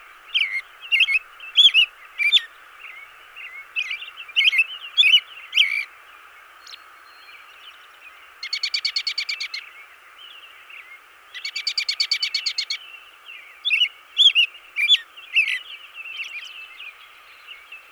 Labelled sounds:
American Robin (Turdus migratorius)